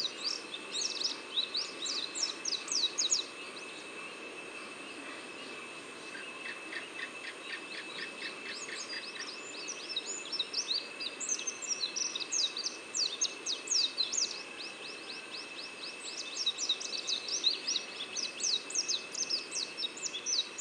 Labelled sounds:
Lowland White-eye (Zosterops meyeni)
- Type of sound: song